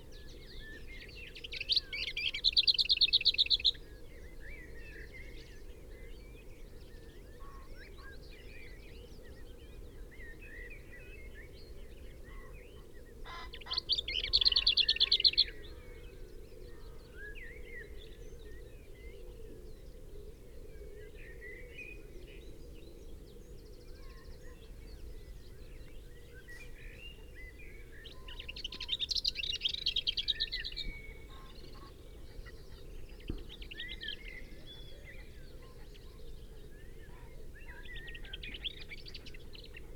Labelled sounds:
Lesser Whitethroat (Curruca curruca)
- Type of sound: song